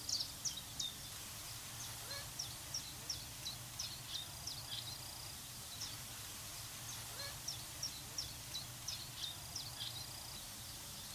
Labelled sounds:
African Reed Warbler (Acrocephalus baeticatus)
- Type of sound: song